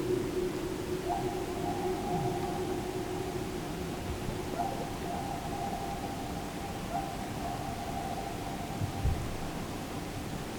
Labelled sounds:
Ural Owl (Strix uralensis)
- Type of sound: song